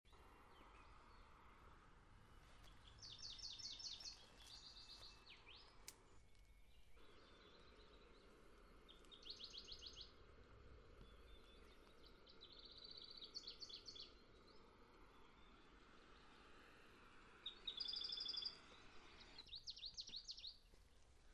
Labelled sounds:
Grey-crowned Warbler (Phylloscopus tephrocephalus)
- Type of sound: song
- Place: Guangyuan Shi, Sichuan Sheng, China
- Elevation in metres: 1400
- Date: 2016-05-31 11:30